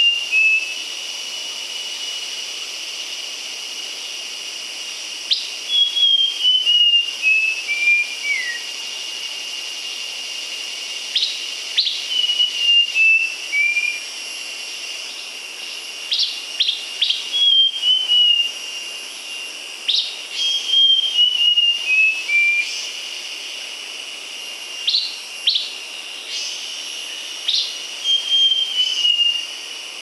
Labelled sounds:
Moustached Babbler (Malacopteron magnirostre)